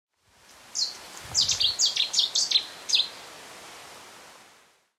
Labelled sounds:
Cetti's Warbler (Cettia cetti)
- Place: Magione, Province of Perugia, Umbria, Italy
- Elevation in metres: 260
- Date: 2022-09-03 11:00
- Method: in the hand
- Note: Lowcut at 150 Hz